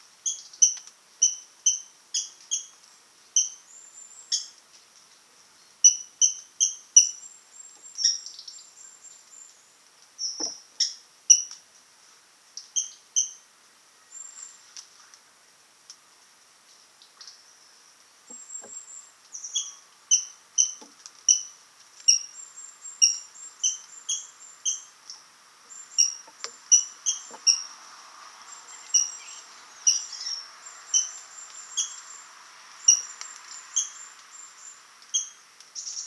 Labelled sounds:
Water Rail (Rallus aquaticus)